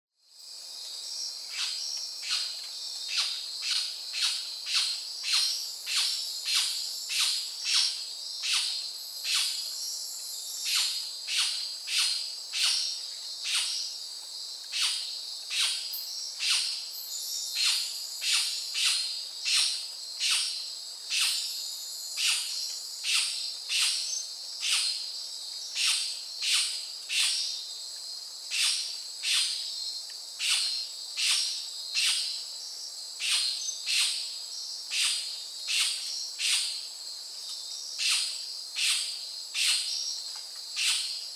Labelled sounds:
Barred Owlet-nightjar (Aegotheles bennettii)
- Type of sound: Calls
- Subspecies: wiedenfeldi
- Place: Right May (Abei) River, East Sepik Province, Papua New Guinea
- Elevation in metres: 160
- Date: 2017-12-03 05:05